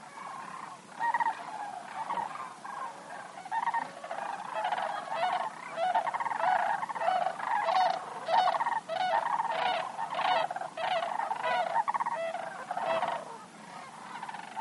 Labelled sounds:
Sandhill Crane (Antigone canadensis)
- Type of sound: call